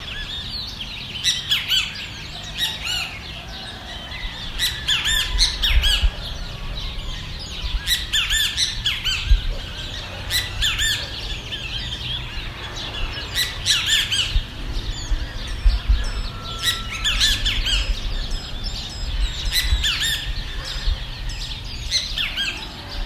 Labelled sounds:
Great Kiskadee (Pitangus sulphuratus)
- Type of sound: song
- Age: adult
- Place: Ajijic, Chapala, Jalisco, Mexico
- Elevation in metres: 1500
- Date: 2019-02-22 07:00
- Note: Recorded with Voice Memos on iPhone7, normalized to -3dB and converted to mp3. Beginning and end trimmed to remove noises by the recordist but otherwise no modifications. These birds were duetting as part of the dawn chorus. Violet-crowned hummingbird begins singing at 0:15